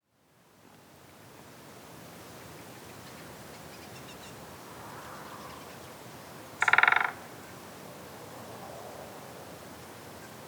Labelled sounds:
Great Spotted Woodpecker (Dendrocopos major)
- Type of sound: drumming
- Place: Ribeira da Assêca - Ponte São Domingos, Tavira, Faro, Portugal
- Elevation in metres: 10
- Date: 2021-03-22 17:46